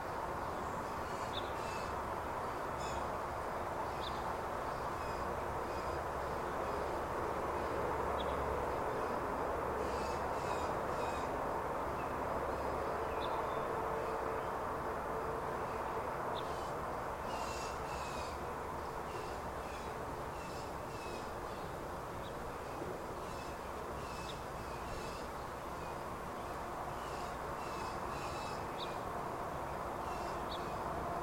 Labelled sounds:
Blue Jay (Cyanocitta cristata)